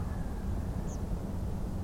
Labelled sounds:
Tree Pipit (Anthus trivialis)
- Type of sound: nocturnal flight call
- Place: Fléron, Liège, Wallonie, Belgium
- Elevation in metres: 200
- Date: 2022-04-22 02:40